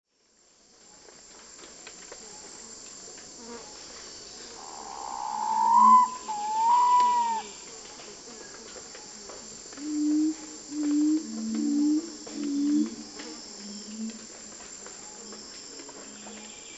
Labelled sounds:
North Moluccan Pitta (Erythropitta rufiventris)
- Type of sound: song
- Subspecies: rufiventris
- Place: Lolobata National Park, Binagara Halmahera, Indonesia
- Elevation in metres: 190
- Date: 2015-01-05 09:01
- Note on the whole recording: "Moluccan Pitta"